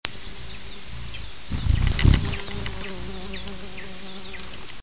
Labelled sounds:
Longuemare's Sunangel (Heliangelus clarisse)
- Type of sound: wing beats
- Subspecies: clarisse
- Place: Lepipuerto, Serrania de los Yariguies, Colombia
- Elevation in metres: 2900
- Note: For anyone studying hummingbird wing speed, otherwise of little identification assistance